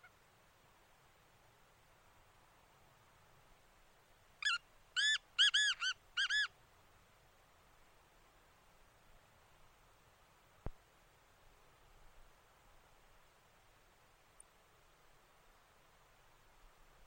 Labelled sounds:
Black Francolin (Francolinus francolinus)